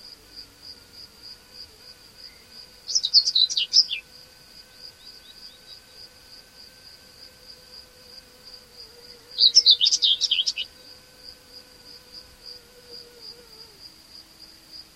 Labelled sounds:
Common Whitethroat (Curruca communis)
- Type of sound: song